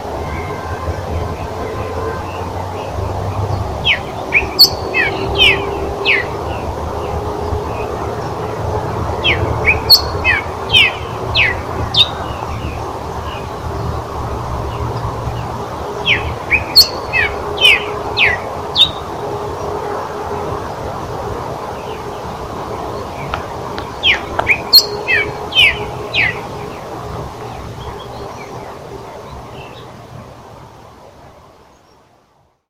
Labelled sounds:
Olivaceous Saltator (Saltator olivascens)
- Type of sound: song